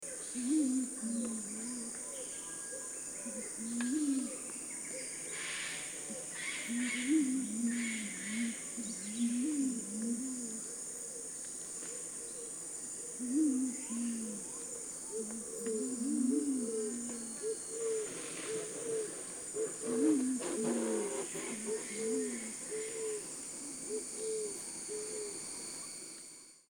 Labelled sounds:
Pinon's Imperial Pigeon (Ducula pinon)
- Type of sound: song
- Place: Waigeo, Raja Ampat Islands, West Papua, Indonesia
- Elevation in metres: 750
- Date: 2014-12-28 08:12